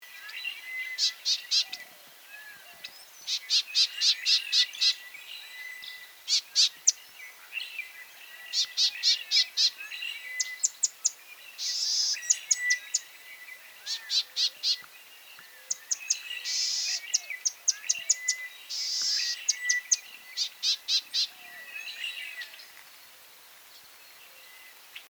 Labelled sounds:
Black-tailed Gnatcatcher (Polioptila melanura)
- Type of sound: song
- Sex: male
- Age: adult
- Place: Cibola National Wildlife Refuge (near Cibola), La Paz County, Arizona, United States
- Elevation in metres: 70
- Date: 2020-04-26 07:00
- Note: About 10m away in mixed mesquite/cottonwood/quailbush